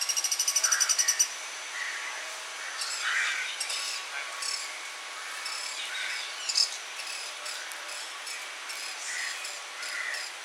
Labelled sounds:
Sunda Pygmy Woodpecker (Yungipicus moluccensis)
- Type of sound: call, subsong
- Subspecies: moluccensis
- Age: adult
- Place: Hampstead Wetlands, Singapore
- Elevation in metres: 10
- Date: 2023-07-15 16:00